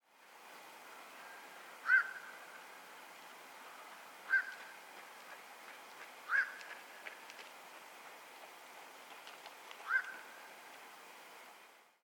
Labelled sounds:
Black-crowned Night Heron (Nycticorax nycticorax)
- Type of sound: nocturnal flight call
- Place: Coulaines, Sarthe, Pays de la Loire, France
- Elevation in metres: 50
- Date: 2021-09-17 06:30